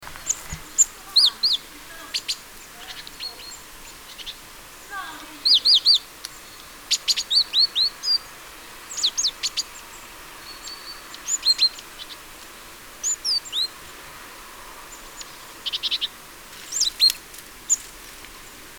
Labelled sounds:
Great Tit (Parus major)
- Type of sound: call
- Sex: male
- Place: Belsk Duży (near Mała Wieś), Grójec County, Masovian Voivodeship, Poland
- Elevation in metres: 190
- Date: 2013-02-21 11:00
- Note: Rusian type, recorded by feder 1 for 30 birds